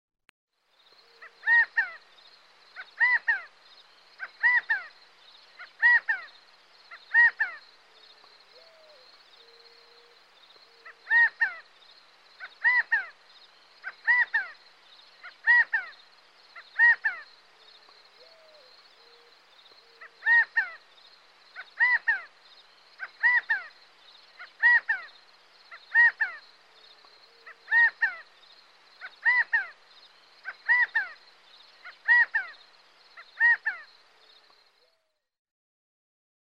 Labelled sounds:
California Quail (Callipepla californica)
- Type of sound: song
- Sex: male
- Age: adult
- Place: Okanagan-Similkameen C (near Cawston), Okanagan-Similkameen, British Columbia, Canada
- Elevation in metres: 400
- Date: 1989-04-08 08:30